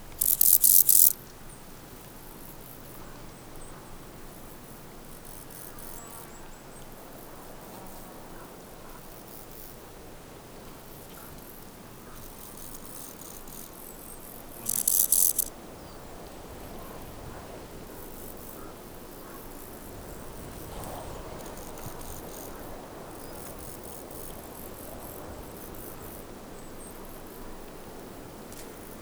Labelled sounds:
Nymph-like Grasshopper (Chorthippus pulloides)
- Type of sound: calling song
- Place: Mt. Chelmos ski center, loc.1, Greece
- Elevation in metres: 1750
- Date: 2011-09-08